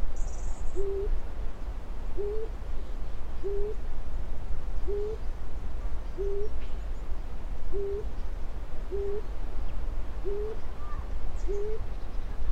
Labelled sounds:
Brush Bronzewing (Phaps elegans)
- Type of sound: call